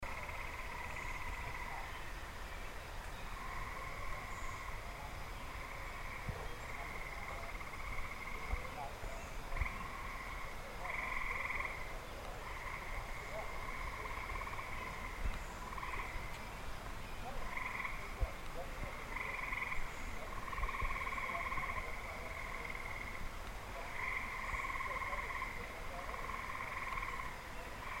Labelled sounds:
Eastern Gray Treefrog (Dryophytes versicolor)
- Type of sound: advertisement call
- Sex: male
- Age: adult
- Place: Jane E. Lytle Arboretum (Croton Arboretum), Croton, New York, United States
- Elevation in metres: 20
- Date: 2013-06-08 10:00